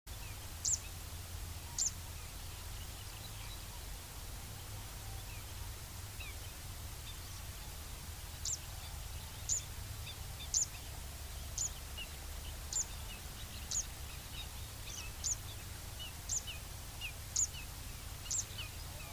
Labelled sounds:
Zitting Cisticola (Cisticola juncidis)
- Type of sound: call, song
- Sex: male
- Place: salinas de bonanza, sanlúcar de barrameda, cádiz, andalucía, Spain
- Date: 2016-06-18
- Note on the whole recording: Grabado en una zona de tarajes a la orilla de lrío y cerca de una zona abierta de praderas de almajo